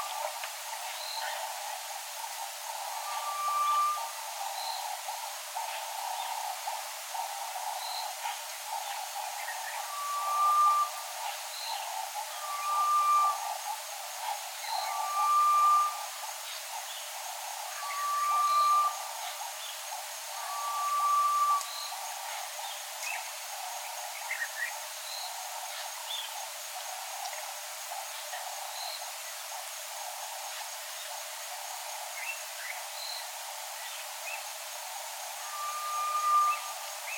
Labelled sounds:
Grey-headed Bushshrike (Malaconotus blanchoti)
- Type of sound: call